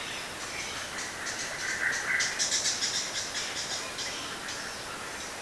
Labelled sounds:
Olive Sunbird (Cyanomitra olivacea)
- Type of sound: call
- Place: Suni camp, Chita Forest, southern Udzungwa Scarp, Tanzania
- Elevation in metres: 1502
- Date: 2019-07-14 18:15